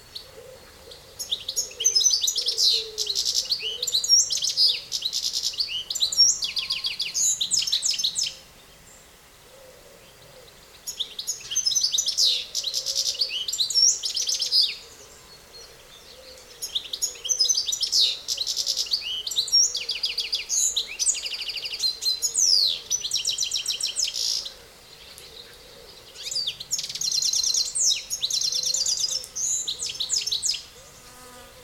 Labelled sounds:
European Goldfinch (Carduelis carduelis)
- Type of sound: song